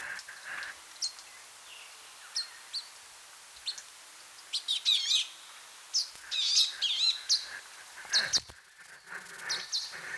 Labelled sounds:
Palestine Sunbird (Cinnyris osea)